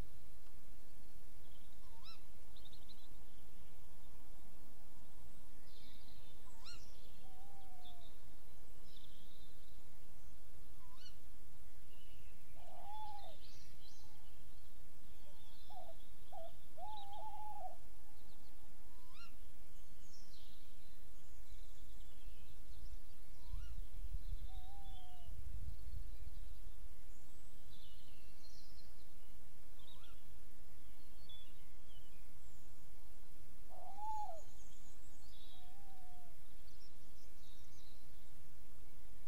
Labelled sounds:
Tawny Owl (Strix aluco)
- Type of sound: call